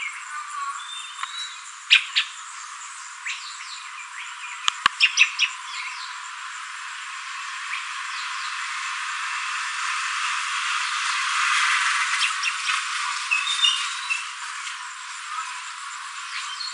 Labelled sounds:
Black-billed Thrush (Turdus ignobilis)
- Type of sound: call